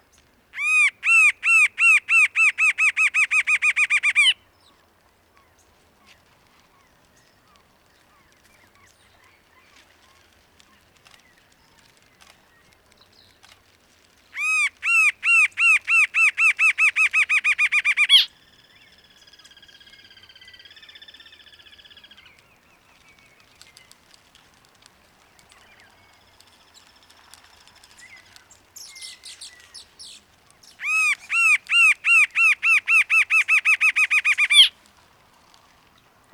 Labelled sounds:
Rufous-winged Antshrike (Thamnophilus torquatus)
- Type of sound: song